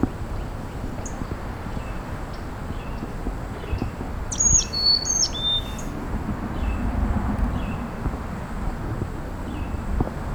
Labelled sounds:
Carolina Chickadee (Poecile carolinensis)
- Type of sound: song
- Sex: male
- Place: Boulware Springs Park, Gainesville, Alachua County, Florida, United States
- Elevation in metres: 30
- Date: 2024-02-24 13:30
- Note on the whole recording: CACH singing from high up (~6 m.) in a tree. Amplitude normalized to -1.0 dB and recordists' conversation removed from recording (fades out/in at deletion)